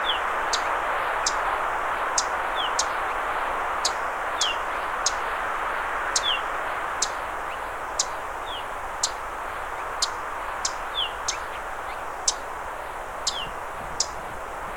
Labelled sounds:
MacGillivray's Warbler (Geothlypis tolmiei)
- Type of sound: call
- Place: San Antonio de las Alanzas, Coahuila, Mexico
- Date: 2000-05-30 17:00
- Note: ID certainty 100%. (Archiv. tape 101 side B track 22 seq. A)